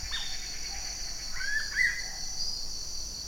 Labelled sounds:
Ornate Pitta (Pitta concinna)
- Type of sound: call, song
- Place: Apui, Alor, Indonesia
- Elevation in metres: 750
- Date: 2016-10-19 17:30
- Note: call then song x 1